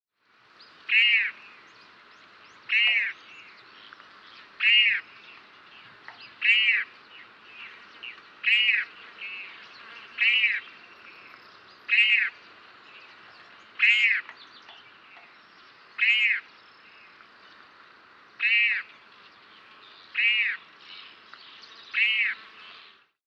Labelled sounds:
Suiriri Flycatcher (Suiriri suiriri)
- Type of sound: call
- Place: San Jose de las Salinas, Córdoba, Argentina
- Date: 2013-10-11 06:30